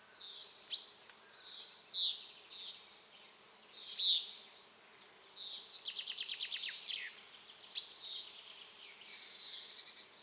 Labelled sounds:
Common Chaffinch (Fringilla coelebs)
- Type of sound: call